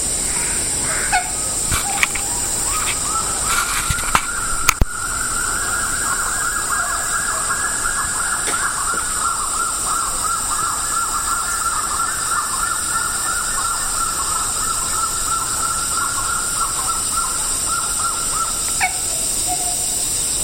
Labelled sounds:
Bushy-crested Hornbill (Anorrhinus galeritus)
- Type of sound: song
- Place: The Gap, Selangor, Malaysia
- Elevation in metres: 900
- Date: 2012-11-04 16:08
- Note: Birds were a bit distant